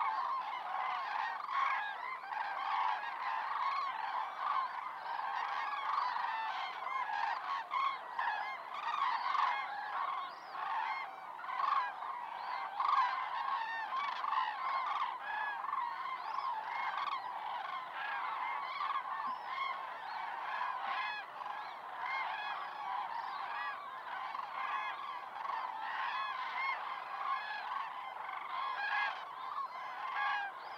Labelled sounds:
Common Crane (Grus grus)